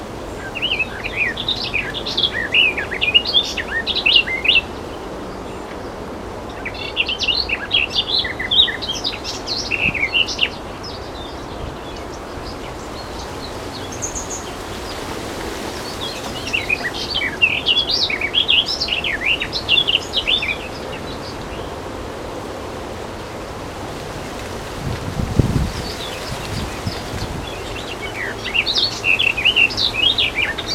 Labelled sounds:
Garden Warbler (Sylvia borin)
- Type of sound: song